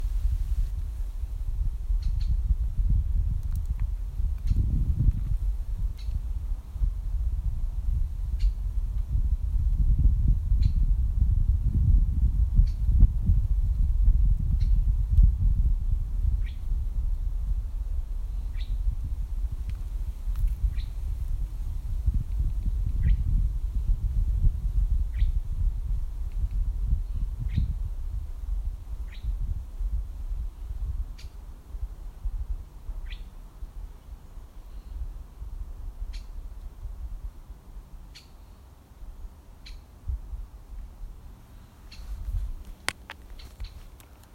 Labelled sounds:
California Thrasher (Toxostoma redivivum)
- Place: Orinda, Contra Costa County, California, United States
- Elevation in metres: 300
- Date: 2018-07-27 10:00